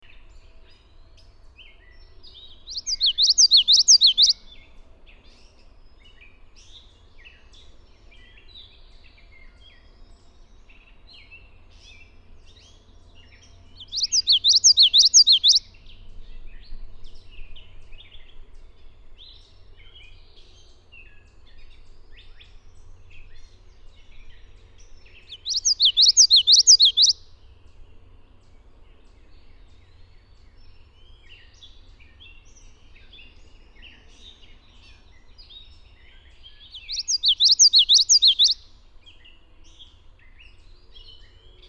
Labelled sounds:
Common Yellowthroat (Geothlypis trichas)
- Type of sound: song
- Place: Campton Forest Preserve, Kane County, Illinois, United States
- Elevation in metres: 260
- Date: 2019-06-07 05:30